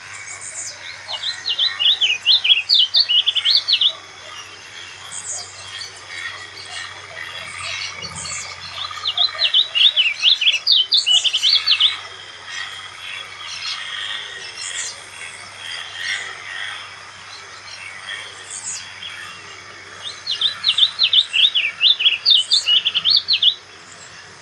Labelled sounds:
Southern Yellowthroat (Geothlypis velata)
- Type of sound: song
- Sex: male
- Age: adult
- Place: Setor Samambaia, mata seca, perto da UFG-Agronomia, Goiânia-Goiás, Brazil
- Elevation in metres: 750
- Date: 2021-12-08 7:52